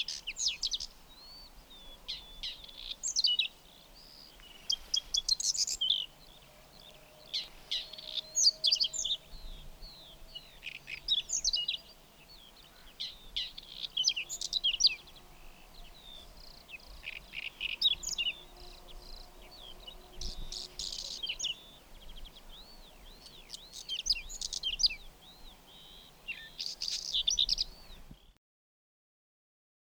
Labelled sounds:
Whinchat (Saxicola rubetra)
- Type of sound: song